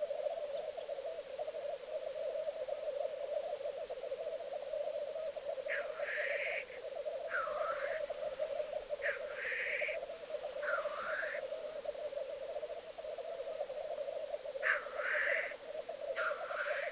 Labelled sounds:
Black Grouse (Lyrurus tetrix)
- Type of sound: lekking